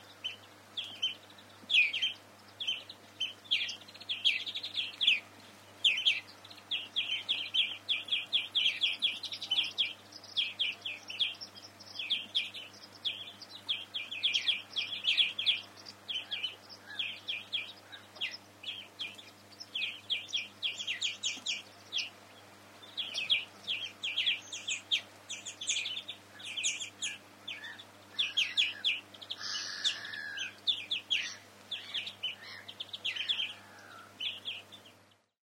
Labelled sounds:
European Greenfinch (Chloris chloris)
- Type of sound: call